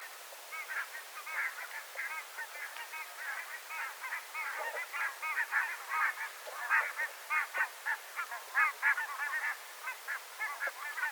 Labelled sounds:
Barnacle Goose (Branta leucopsis)
- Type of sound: flight call
- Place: Schleswig-Holstein (near Bergenhusen), Schleswig-Holstein, Germany
- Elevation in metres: 20
- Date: 2017-02-04 23:30
- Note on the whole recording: small to medium-sized flock migrating/flying over at night in dense fog, calls coming closer, most intense from 0:50, then fading again towards the end